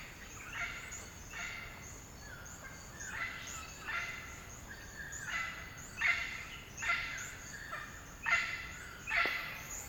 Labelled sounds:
Southern Mealy Amazon (Amazona farinosa)
- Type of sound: flight call
- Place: Parque Nacional San Lorenzo, Colón, Panamá, Panama
- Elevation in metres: 140
- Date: 2021-07-01 07:00
- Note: Fly over